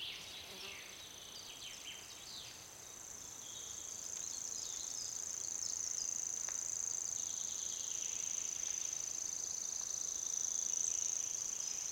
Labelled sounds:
Common Grasshopper Warbler (Locustella naevia)
- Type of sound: song